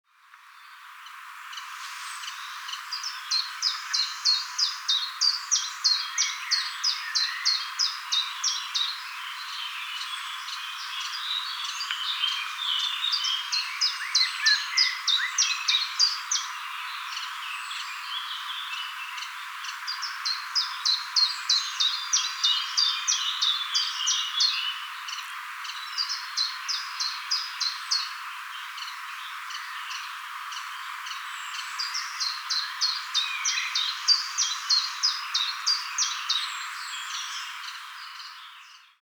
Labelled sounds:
Common Chiffchaff (Phylloscopus collybita)
- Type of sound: song
- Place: Cilgwyn, Carmarthenshire, Wales, United Kingdom
- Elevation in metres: 80
- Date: 2018-06-05 16:00
- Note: Typical song phrase interspersed with scratchy repeated "tirritt" notes